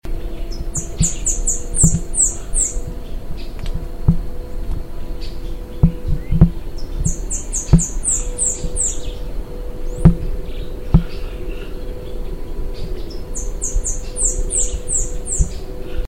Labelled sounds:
Saffron-billed Sparrow (Arremon flavirostris)
- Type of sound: song
- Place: Porto Ferreira, São Paulo, Brazil
- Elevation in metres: 600
- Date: 2010-11-12 07:00